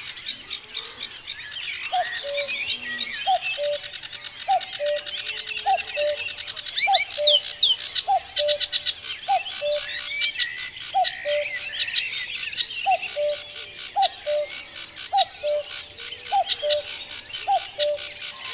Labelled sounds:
Sedge Warbler (Acrocephalus schoenobaenus)